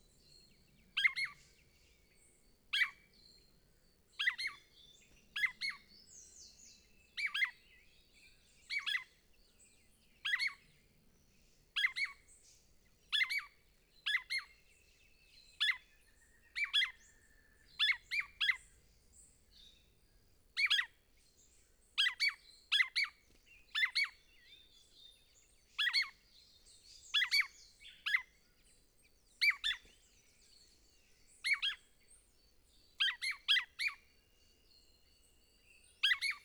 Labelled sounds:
Blue Manakin (Chiroxiphia caudata)